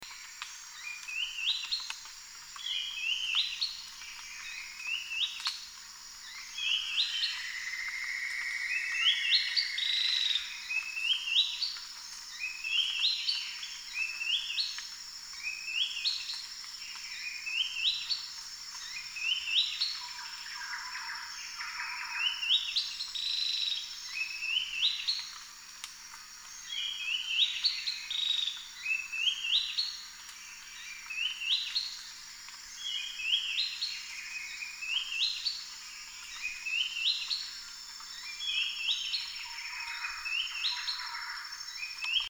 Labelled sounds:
Grey-throated Leaftosser (Sclerurus albigularis)
- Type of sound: song
- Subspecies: albicollis
- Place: Parque estadual Chandless, State of Acre, Brazil
- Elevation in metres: 180
- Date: 2019-05-06 06:30